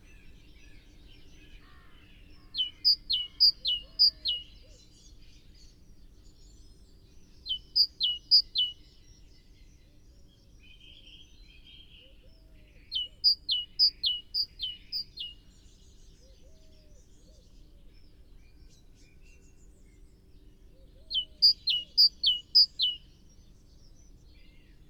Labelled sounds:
Great Tit (Parus major)
- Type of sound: call